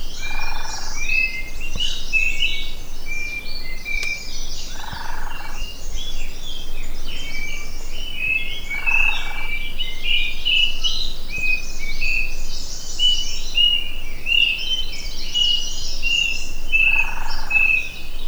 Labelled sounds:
Moustached Kingfisher (Actenoides bougainvillei)